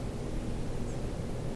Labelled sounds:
Savannah Sparrow (Passerculus sandwichensis)
- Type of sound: flight call, nocturnal flight call
- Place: Dover, Kent County, Delaware, United States
- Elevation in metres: 10
- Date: 2016-05-14 02:00